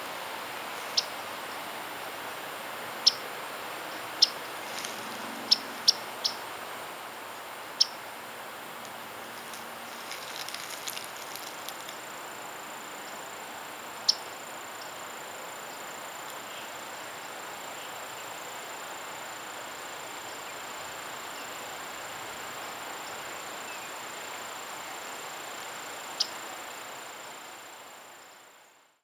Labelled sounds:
Myrtle Warbler (Setophaga coronata)
- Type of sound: call